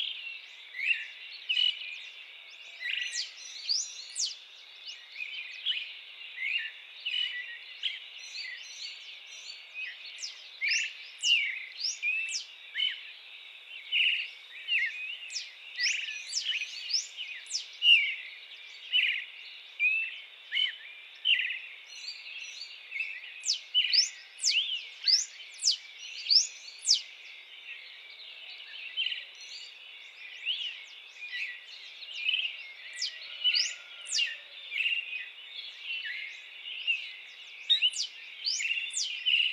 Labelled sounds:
Blue-and-yellow Tanager (Rauenia bonariensis)
- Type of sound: dawn song